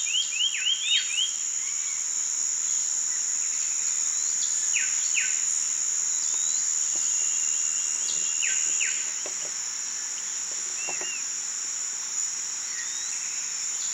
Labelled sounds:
Grey-chested Greenlet (Hylophilus semicinereus)
- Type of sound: song